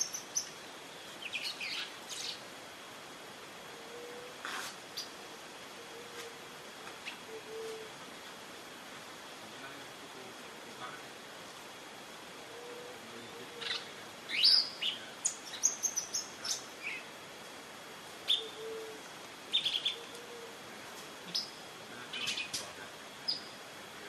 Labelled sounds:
Thick-billed Euphonia (Euphonia laniirostris)